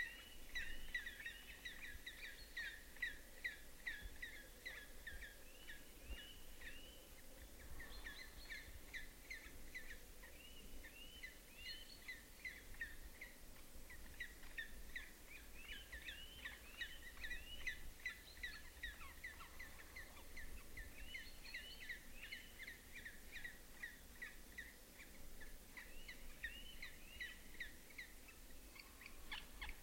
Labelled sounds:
Grey-headed Woodpecker (Picus canus)